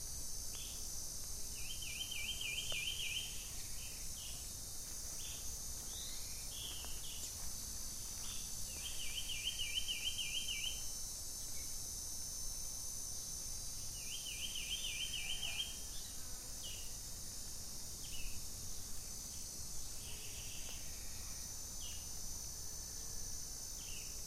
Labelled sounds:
Lemon-chested Greenlet (Hylophilus thoracicus)
- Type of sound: song
- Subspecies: thoracicus
- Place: Canal do Camboatá, Niterói, Rio de Janeiro, Brazil
- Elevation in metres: 10
- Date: 2019-04-12 09:00
- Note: Mangrove